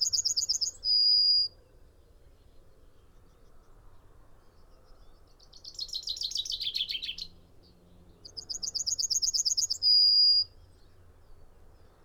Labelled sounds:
Yellowhammer (Emberiza citrinella)
- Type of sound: song